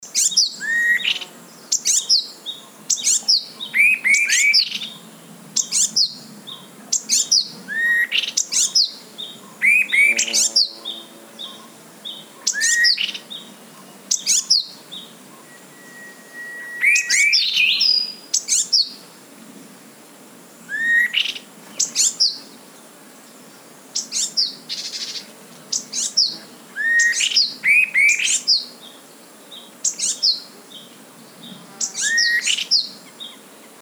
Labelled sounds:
Streak-breasted Scimitar Babbler (Pomatorhinus ruficollis)
- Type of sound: call
- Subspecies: hunanensis
- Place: near Dongzhai Nature Reserve, Henan Province, China
- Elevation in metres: 120
- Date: 2014-06-17 09:07
- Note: Two birds, apparently near a nest